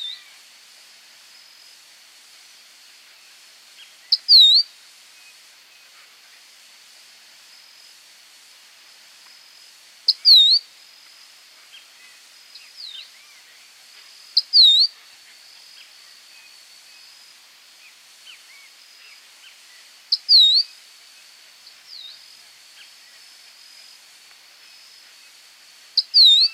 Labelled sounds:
Spot-tailed Nightjar (Hydropsalis maculicaudus)
- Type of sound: song